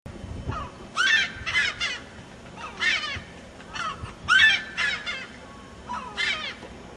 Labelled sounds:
Giant Wood Rail (Aramides ypecaha)
- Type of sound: duet, song
- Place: Uruguay Cerro Pan de Azúcar;Maldonado, Uruguay
- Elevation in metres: 00
- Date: 2007-06-03 15:35